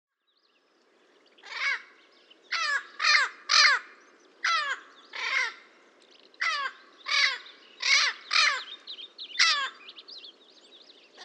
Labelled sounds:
Turquoise-fronted Amazon (Amazona aestiva)
- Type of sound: call
- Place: North-east of Taco Pozo, Chaco, Argentina
- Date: 2013-10-23 08:00